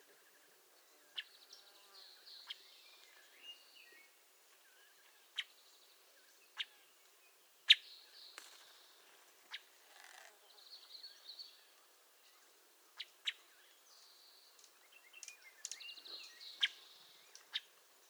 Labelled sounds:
Hepatic Tanager (Piranga hepatica)
- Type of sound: call